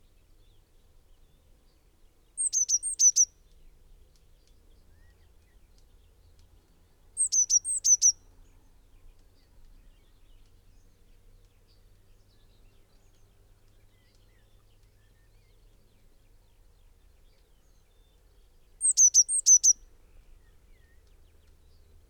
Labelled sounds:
Eurasian Blue Tit (Cyanistes caeruleus)
- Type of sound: call
- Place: Ryedale District (near Helperthorpe), North Yorkshire, England, United Kingdom
- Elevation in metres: 80
- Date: 2014-05-03 07:25